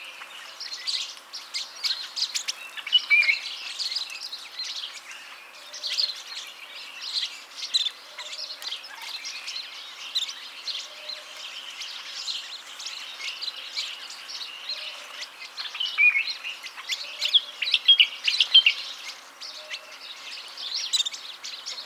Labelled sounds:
Orange River White-eye (Zosterops pallidus)